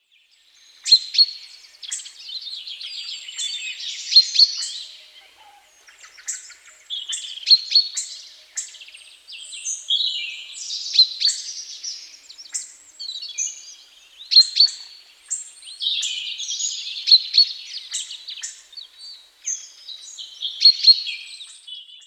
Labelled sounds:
Common Chaffinch (Fringilla coelebs)
- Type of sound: call
- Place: Serranía de Ronda (near Parauta), Málaga, Andalucía, Spain
- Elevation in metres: 1300
- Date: 2016-03-20 08:00